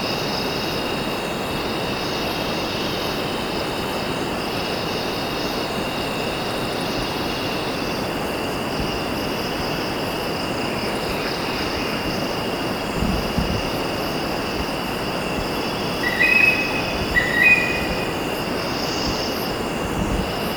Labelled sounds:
Dusky Megapode (Megapodius freycinet)
- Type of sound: call